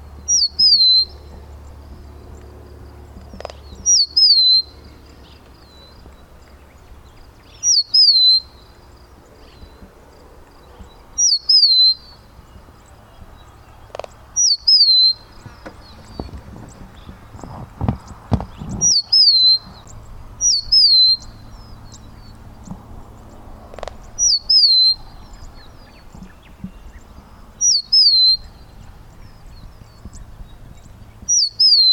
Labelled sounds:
Rufous-naped Lark (Mirafra africana)
- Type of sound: call